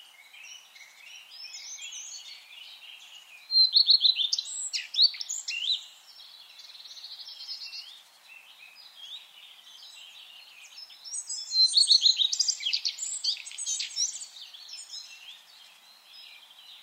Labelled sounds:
Common Redstart (Phoenicurus phoenicurus)
- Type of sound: song